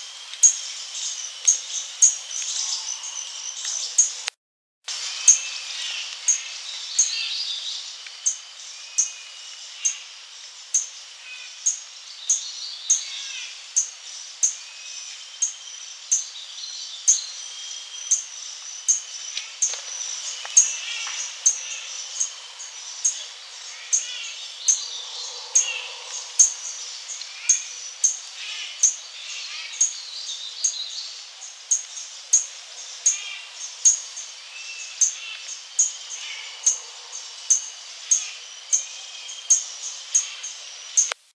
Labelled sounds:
Santa Marta Blossomcrown (Anthocephala floriceps)